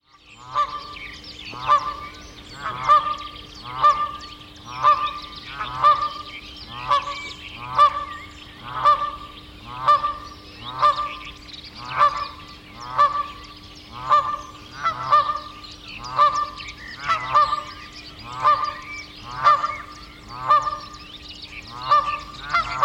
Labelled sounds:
Canada Goose (Branta canadensis)
- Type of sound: song
- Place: Berlin, Berlin, Germany
- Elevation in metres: 70
- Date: 2015-04-01 00:00